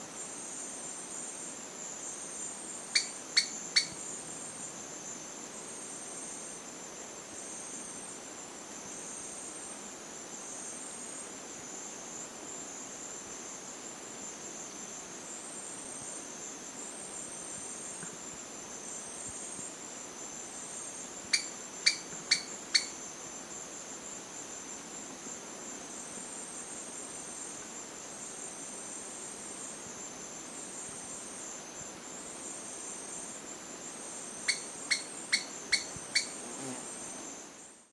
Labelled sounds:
Helmeted Pygmy Tyrant (Lophotriccus galeatus)
- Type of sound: song